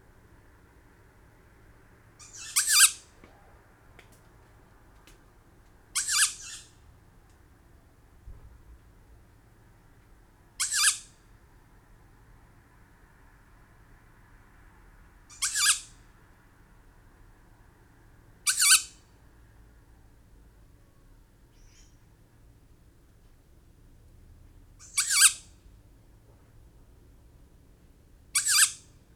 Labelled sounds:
Tawny Owl (Strix aluco)
- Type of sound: begging call